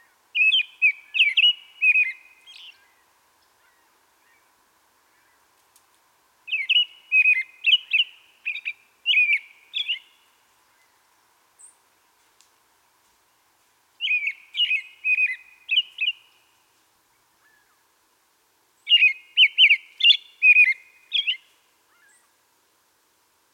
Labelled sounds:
American Robin (Turdus migratorius)